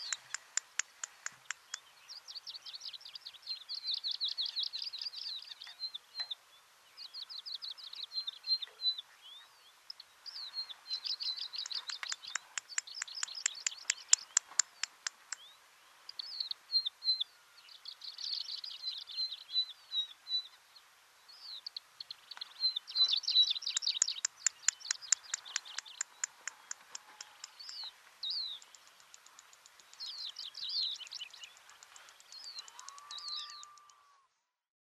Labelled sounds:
Wing-snapping Cisticola (Cisticola ayresii)